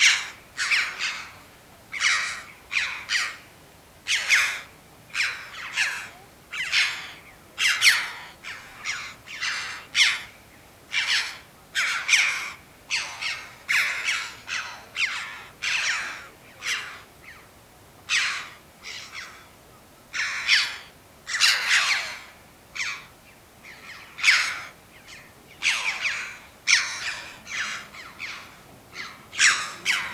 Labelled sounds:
Red-billed Chough (Pyrrhocorax pyrrhocorax)
- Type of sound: flight call